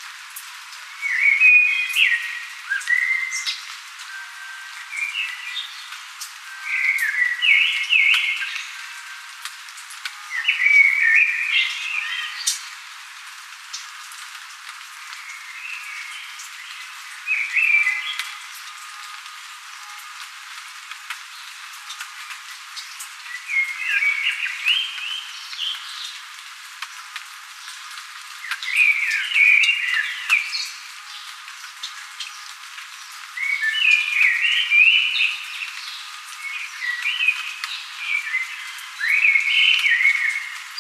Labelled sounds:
Common Blackbird (Turdus merula)
- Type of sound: song